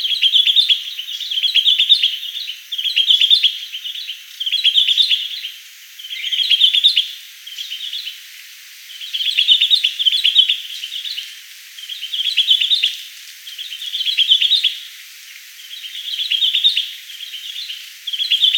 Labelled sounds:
Dapple-throat (Arcanator orostruthus)
- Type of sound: call